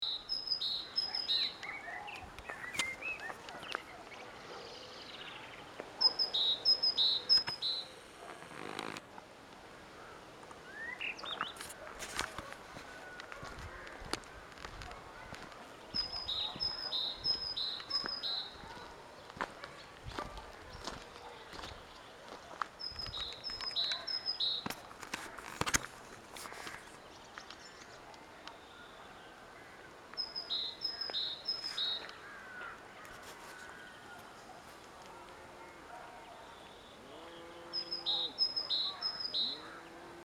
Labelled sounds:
Great Tit (Parus major)
- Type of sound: song
- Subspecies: major
- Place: Toky, Pidvolochys'kyi district, Ternopil's'ka oblast, Ukraine
- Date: 2018-04-29 19:18